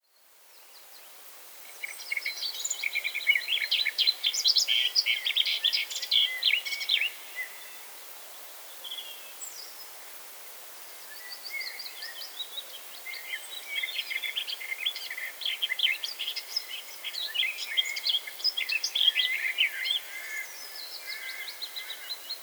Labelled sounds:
Garden Warbler (Sylvia borin)
- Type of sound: song
- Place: Hexham, Northumberland, England, United Kingdom
- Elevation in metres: 110
- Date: 2024-05-04 10:00